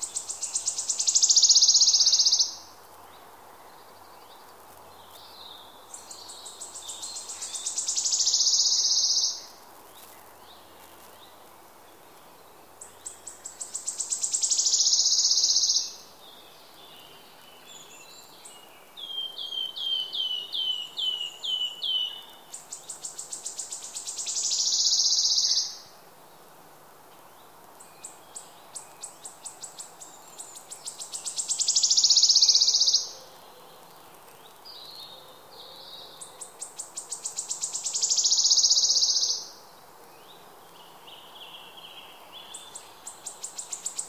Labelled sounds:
Wood Warbler (Phylloscopus sibilatrix)
- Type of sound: song